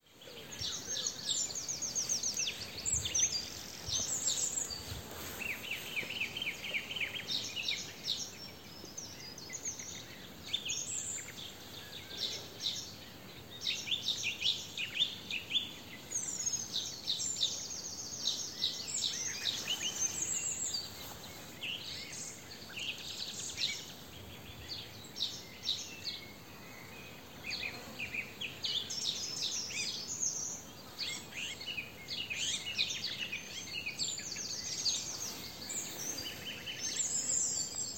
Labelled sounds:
Eurasian Wren (Troglodytes troglodytes)
- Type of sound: alarm call, song
- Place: Soto del Real - Reserva de la biosfera Cuencas altas de los ríos Manzanares, Lozoya y Guadarrama, Spain
- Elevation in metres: 900
- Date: 2020-05-09 9:04